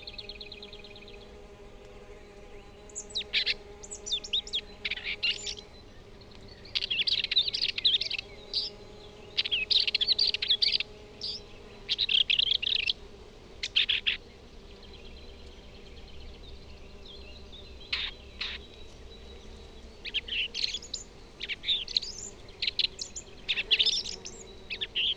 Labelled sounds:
Red-backed Shrike (Lanius collurio)
- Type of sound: song